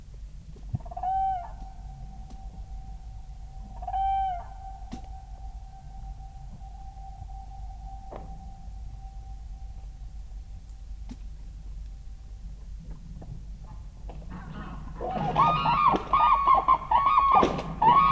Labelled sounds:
Common Crane (Grus grus)
- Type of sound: song
- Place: Grystaviken, Enköping, Uppsala län, Sweden
- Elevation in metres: 0
- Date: 2022-03-14 16:32
- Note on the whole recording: Recorded from reeds surrounding a shallow lake bay. Surrounded by wet meadows, farmed field and primarily coniferous tree plantations beyond these